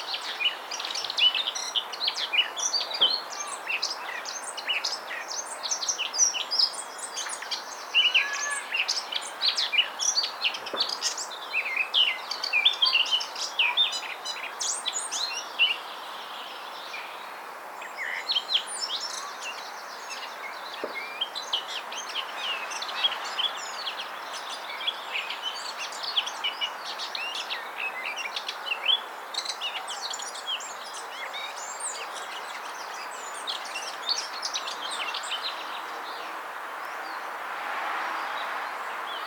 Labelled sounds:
Eurasian Blackcap (Sylvia atricapilla)
- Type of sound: song